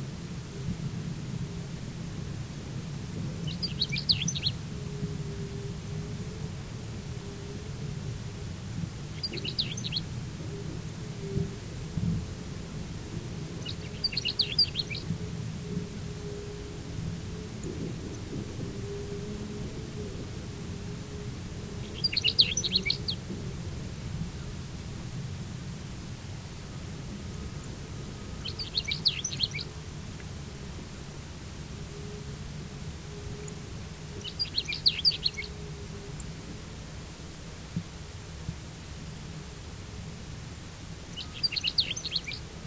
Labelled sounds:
Bell's Sparrow (Artemisiospiza belli)